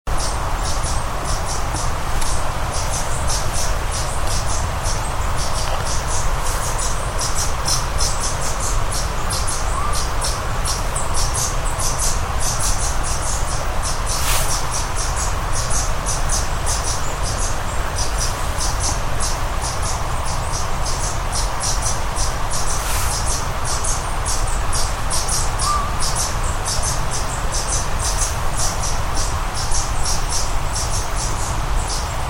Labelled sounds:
Rufous Wren (Cinnycerthia unirufa)
- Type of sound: song
- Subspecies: unibrunnea
- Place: La Libertad, Cañar, Ecuador
- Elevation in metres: 3000
- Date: 2002-08-11 13:55